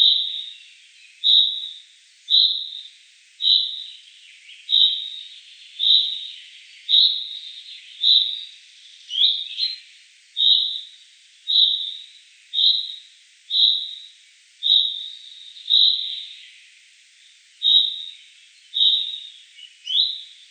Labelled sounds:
Common Chaffinch (Fringilla coelebs)